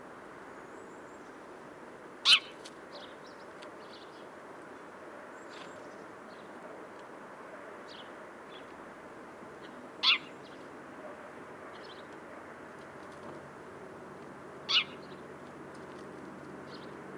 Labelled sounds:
House Sparrow (Passer domesticus)
- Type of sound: call
- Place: Münster VS, Goms, Wallis, Switzerland
- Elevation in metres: 1400
- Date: 2019-02-05 11:06